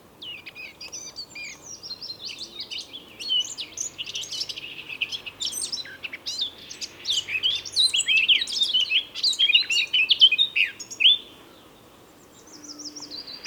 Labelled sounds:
Eurasian Blackcap (Sylvia atricapilla)